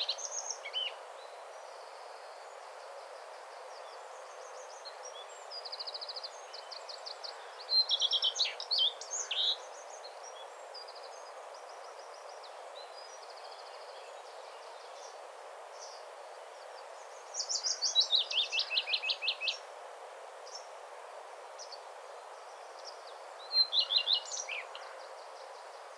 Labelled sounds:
Common Redstart (Phoenicurus phoenicurus)
- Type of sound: song